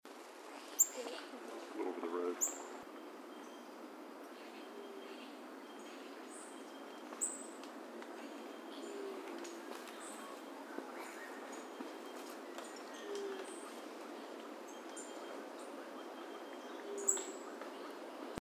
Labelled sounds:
Handsome Fruiteater (Pipreola formosa)
- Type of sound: call
- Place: Rancho Grande, Parque Nacional Henri Pittier, Aragua, Venezuela
- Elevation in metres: 1300
- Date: 2008-01-30 08:45
- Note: Call from male perched 15m up. Second call was as it flew